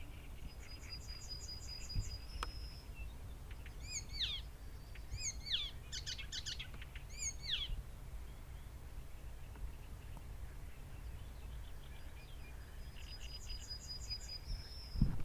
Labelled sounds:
Yellowhammer (Emberiza citrinella)
- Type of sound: song
- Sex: male
- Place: Gmina Żytno (near Pukarzów), Powiat radomszczański, Łódzkie, Poland
- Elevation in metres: 220
- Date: 2021-05-13 16:30